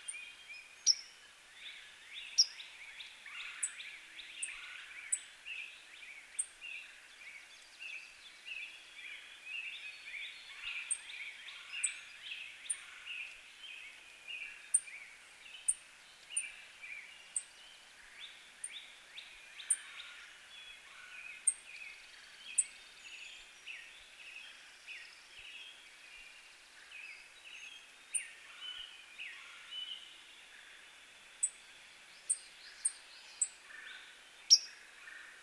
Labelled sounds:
White-throated Sparrow (Zonotrichia albicollis)
- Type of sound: call